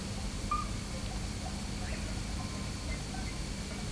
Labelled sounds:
European Nightjar (Caprimulgus europaeus)
- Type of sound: nocturnal flight call
- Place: Sare, Pyrénées-Atlantiques, Nouvelle-Aquitaine, France
- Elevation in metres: 440
- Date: 2021-08-25 01:26